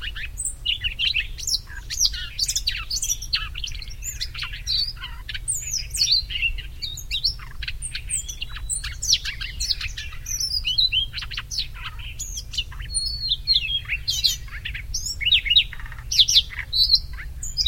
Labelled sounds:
Siberian Rubythroat (Calliope calliope)
- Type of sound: song